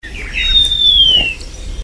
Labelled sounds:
Spot-backed Antshrike (Hypoedaleus guttatus)
- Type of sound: call
- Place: Gália, São Paulo, Brazil
- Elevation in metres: 700
- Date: 2015-09-18 10:07